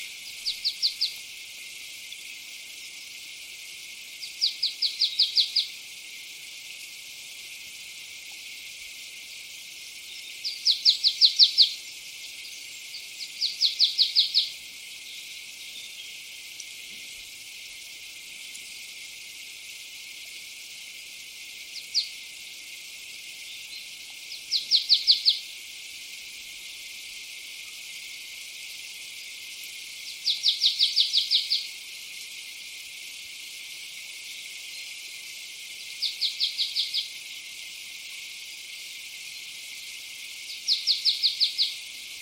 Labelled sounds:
Marsh Tit (Poecile palustris)
- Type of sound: song
- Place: Mölndal, Mölndal Municipality, Västra Götalands län, Sweden
- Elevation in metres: 50
- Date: 2023-04-19 09:30
- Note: high pass filter 2000 Hz. noise reduction 6dB